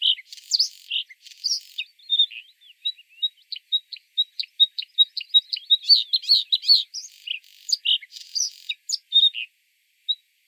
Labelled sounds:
Bluethroat (Luscinia svecica)
- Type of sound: song